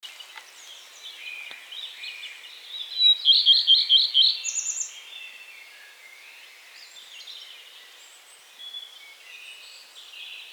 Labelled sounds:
Common Redstart (Phoenicurus phoenicurus)
- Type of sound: song
- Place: Dwingelderveld, Drenthe, Netherlands
- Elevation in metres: 5
- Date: 2009-04-11